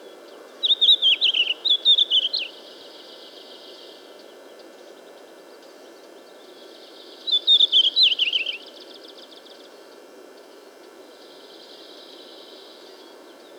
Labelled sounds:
Red-flanked Bluetail (Tarsiger cyanurus)
- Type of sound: song
- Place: Slyudyansky District, Irkutskaya oblast, Russian Federation
- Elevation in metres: 500
- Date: 2019-06-27 05:00